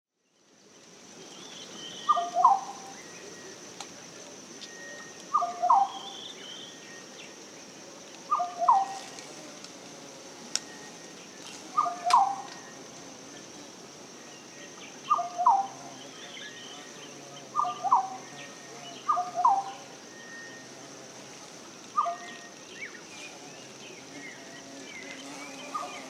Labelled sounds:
Black-headed Oriole (Oriolus larvatus)
- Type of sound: song
- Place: Kafue National Park, Zambia
- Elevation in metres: 1100
- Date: 2023-08-25 08:30